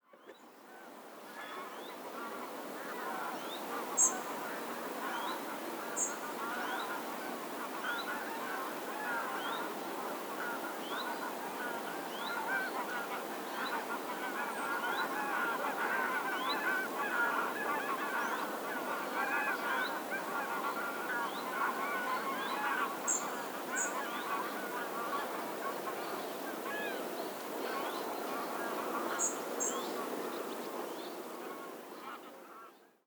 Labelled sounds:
Spotted Flycatcher (Muscicapa striata)
- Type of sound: call
- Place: Ulrum, Het Hogeland, Groningen, Netherlands
- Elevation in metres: 0
- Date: 2022-08-04 09:15
- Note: 2 birds high in a tree in a agricultural area